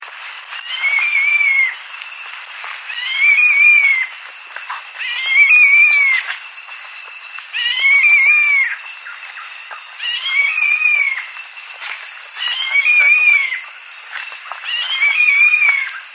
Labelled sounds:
Honeyguide Greenbul (Baeopogon indicator)
- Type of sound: call
- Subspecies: leucurus
- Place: Kakum National Park, Ghana
- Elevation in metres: 150
- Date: 2012-03-10 6:14